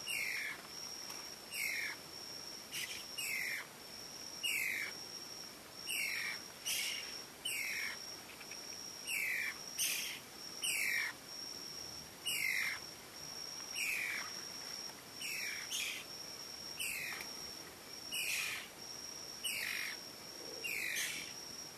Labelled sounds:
Northern Chestnut-tailed Antbird (Sciaphylax castanea)
- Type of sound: call